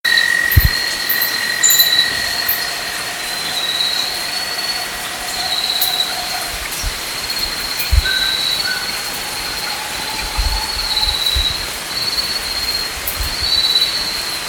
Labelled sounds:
Middle American Screech Owl (Megascops guatemalae)
- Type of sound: song
- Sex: male
- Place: Arroyo Santa Barbara, Reserva Monte Mojino, Sonora, Mexico
- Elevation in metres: 800
- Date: 2018-12-13 17:30
- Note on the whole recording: We initially used playback for detection, then two males proceeded to have territorial dispute. Recorded with iPhone XR with Rode Rec app. I used high pass filter, noise reduction, and amplification in Audacity. Same bird as XC461156, XC461158, and XC461159